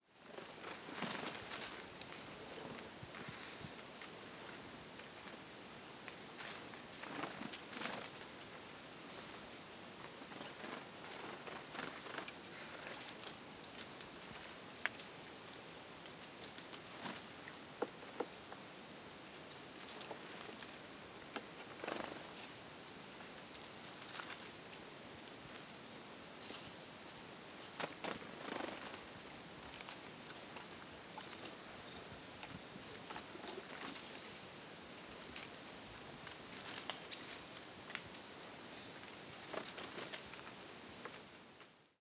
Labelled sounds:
Coal Tit (Periparus ater)
- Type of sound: call
- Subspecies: phaeonotus
- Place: Naharkhoran trail, Gorgan, Golestan Province, Iran
- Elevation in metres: 950
- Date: 2019-11-23 12:40